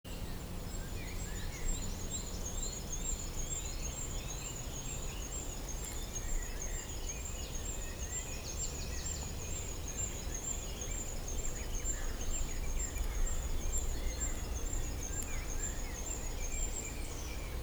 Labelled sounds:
Common Firecrest (Regulus ignicapilla)
- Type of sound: song
- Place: Tunbridge Wells (near Royal Tunbridge Wells), Kent, England, United Kingdom
- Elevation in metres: 130
- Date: 2015-06-07 05:30
- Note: I made this recording on the RSPB Broadwater Warren Reserve. We have had reports locally of Firecrest (Regulus Ignacapilla). I have heard them in Spain, France and Italy, and this bird sounds like the birds that I heard, eg in Huesca, as far as I can recall. However, the song seems to differ from all the recordings that I sample on this and other websites. I did not see the bird, which was about 20 metres away in dense, mixed woodland, with a predominance of pine (larch?). Seemed fairly high off the ground. Can anybody confirm that this is Firecrest, if so which sex and what stage of its lifecycle. We have many Goldcrest on the reserve and I am very familiar with most of their songs. I'd be very grateful for any authoritative information that anyone can offer. Yours, Milo